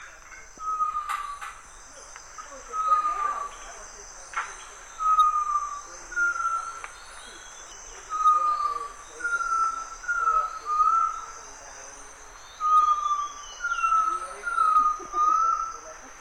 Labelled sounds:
Tawny-faced Quail (Rhynchortyx cinctus)
- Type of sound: song
- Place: Darien Cana, Panama
- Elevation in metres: 600
- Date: 1995-04-15
- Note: ID certainty 100%. (Archiv. tape 28 side B track 15 seq. A)